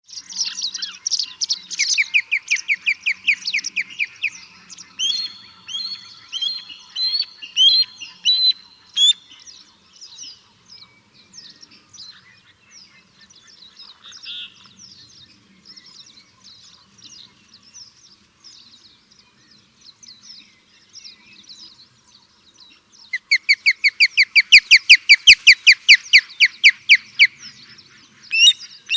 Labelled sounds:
Western Osprey (Pandion haliaetus)
- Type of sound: allarmcall
- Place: Amperna, Brevik, Västergötland, Sweden
- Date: 2009-04-13
- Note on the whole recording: allarmcall and vingsound from a nonbreeding bird